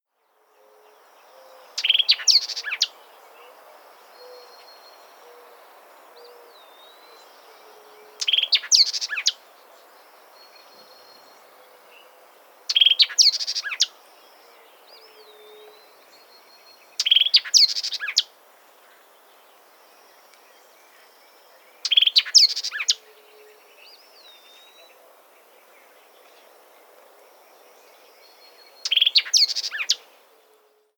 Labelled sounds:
White-eyed Vireo (Vireo griseus)
- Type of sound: song
- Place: Texas: Kinney County; 26.1 km NE Brackettville, Miguel Canyon, United States
- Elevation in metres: 415
- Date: 2015-05-08 07:00
- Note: sparse oak forest; Field Number: TX2015 JRS 30